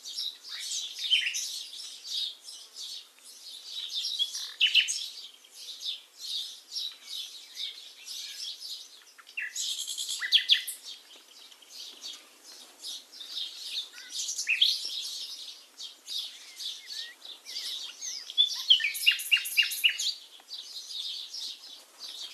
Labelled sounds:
House Sparrow (Passer domesticus)